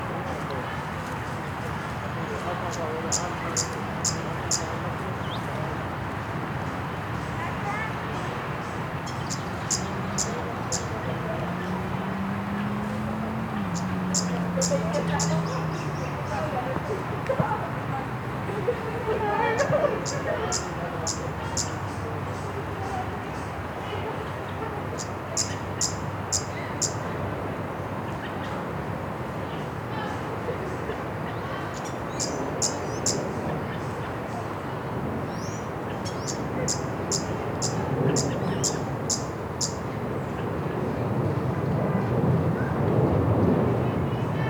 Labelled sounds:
Sparkling Violetear (Colibri coruscans)
- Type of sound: call
- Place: Parque metropoltano Simón Bolívar, Bogotá, Cundinamarca, Colombia
- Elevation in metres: 2600
- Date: 2020-10-17 10:38